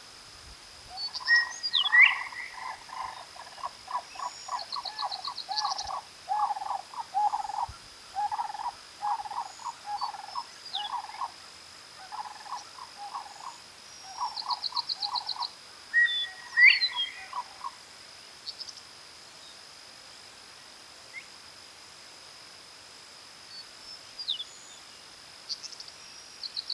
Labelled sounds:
Northern Bobwhite (Colinus virginianus)
- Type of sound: song